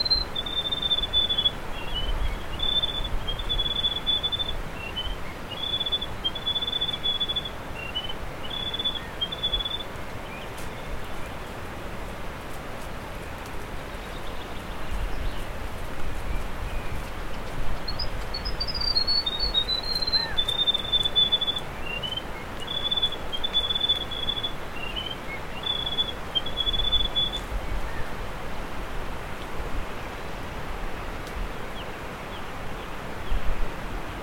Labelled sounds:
Grey Gerygone (Gerygone igata)
- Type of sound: song